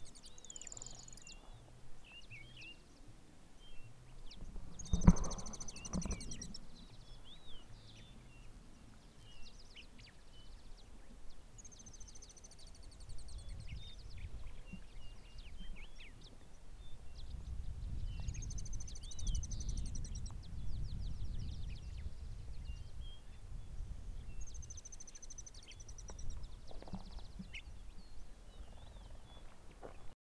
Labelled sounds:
Brown-capped Tit-Spinetail (Leptasthenura fuliginiceps)
- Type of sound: song
- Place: Rio Seco, Yavi, Jujuy, Argentina
- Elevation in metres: 3500
- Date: 2012-02-14 13:00